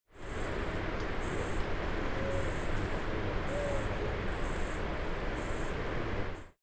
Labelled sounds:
Rufous-banded Owl (Strix albitarsis)
- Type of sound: call
- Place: Bosque Paja Blanca, Chota, Cajamarca, Peru
- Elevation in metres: 2900
- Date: 2008-08-08 18:48
- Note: not 100% sure about ID